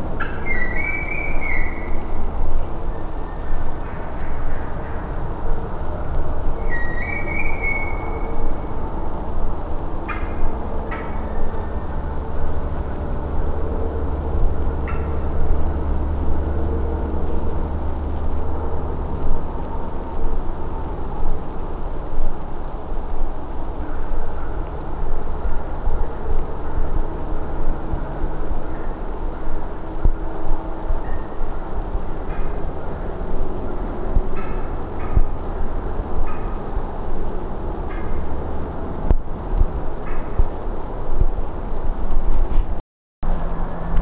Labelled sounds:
Wild Turkey (Meleagris gallopavo)
- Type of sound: call